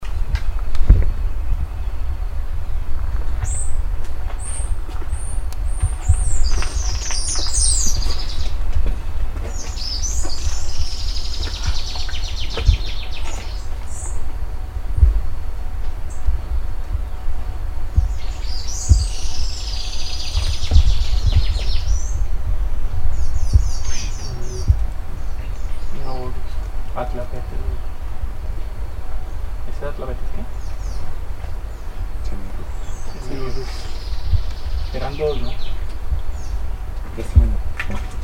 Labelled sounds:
Ochre-breasted Brushfinch (Atlapetes semirufus)
- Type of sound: song
- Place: Municipio El Calvario (Meta), Colombia
- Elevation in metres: 2100
- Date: 2012-03-03 08:52